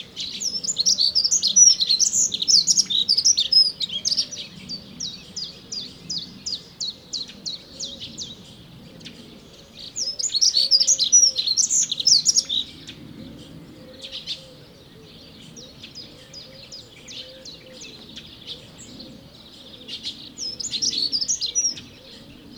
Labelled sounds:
Dunnock (Prunella modularis)
- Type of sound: song
- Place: Gedser, Danmarksgade, Denmark
- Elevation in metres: 8
- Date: 2017-05-23 05:19